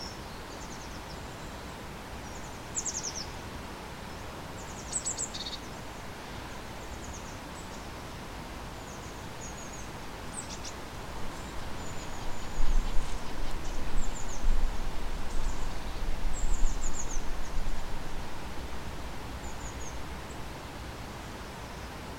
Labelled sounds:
Eurasian Blue Tit (Cyanistes caeruleus)
- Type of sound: call
- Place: Great Britain (near Hemel Hempstead), Hertfordshire, England, United Kingdom
- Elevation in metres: 100
- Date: 2020-10-17 09:00